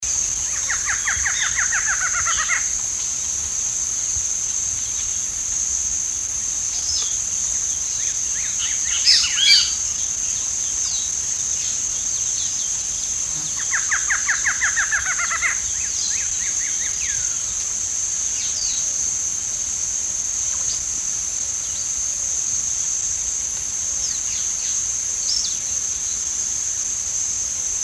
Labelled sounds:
Barred Antshrike (Thamnophilus doliatus)
- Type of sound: song
- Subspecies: radiatus
- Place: Orellana: river island at Añangu, Ecuador
- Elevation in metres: 220
- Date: 1994-12-30 07:30